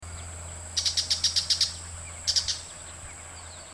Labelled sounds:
Brown Shrike (Lanius cristatus)
- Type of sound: call
- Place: Kinta Wetlands, nr Ipoh, Perak, Malaysia
- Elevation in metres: 20
- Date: 2009-11-23 09:00
- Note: not actually seen making the call on this cut but certainly present in the exact area where the recording was made - a few small bushes in the middle of swampy land, and sonogram like other examples from this species